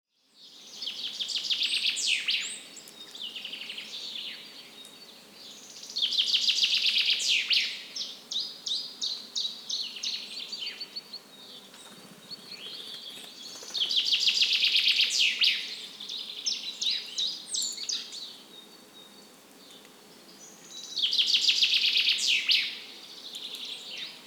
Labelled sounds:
Common Chaffinch (Fringilla coelebs)
- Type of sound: song
- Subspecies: transcaspia
- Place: Darkesh, Maneh Va Samalqan, North Khorasan Province, Iran
- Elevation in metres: 1800
- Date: 2022-04-30 12:30